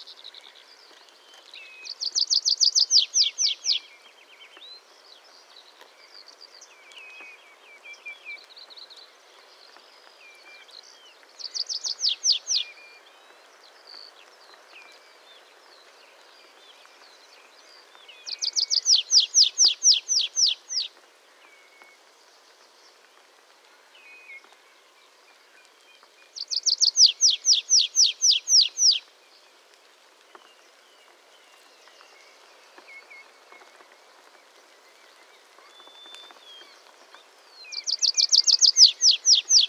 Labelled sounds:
Tree Pipit (Anthus trivialis)
- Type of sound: song